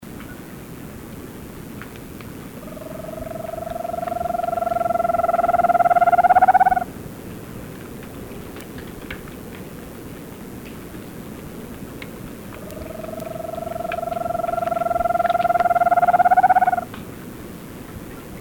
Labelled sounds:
Undulated Antpitta (Grallaria squamigera)
- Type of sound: song
- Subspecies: squamigera
- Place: Pichincha: Loma Yanayacu Polylepis forest, Volcán Pichincha, Ecuador
- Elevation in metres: 3750
- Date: 1990-12-17